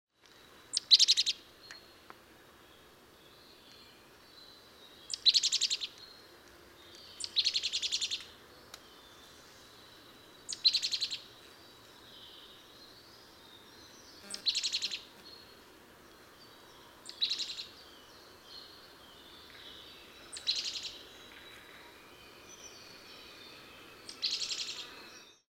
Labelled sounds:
Great Tit (Parus major)
- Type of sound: call
- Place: Zemst, Vlaams-Brabant, Vlaanderen, Belgium
- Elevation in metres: 10
- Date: 2019-03-22 14:10